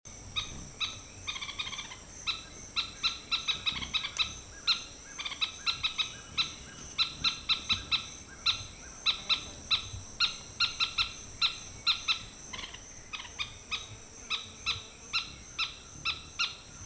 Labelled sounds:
Saffron-crested Tyrant-Manakin (Neopelma chrysocephalum)
- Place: PNN Chiribiquete, cunaré- Amú, Colombia
- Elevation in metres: 350
- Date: 2001-01-02